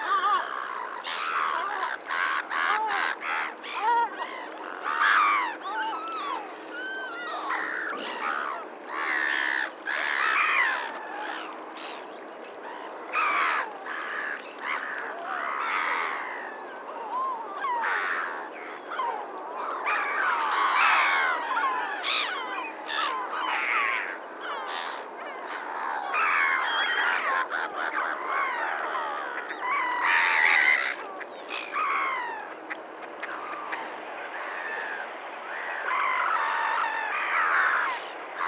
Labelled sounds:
Black-headed Gull (Chroicocephalus ridibundus)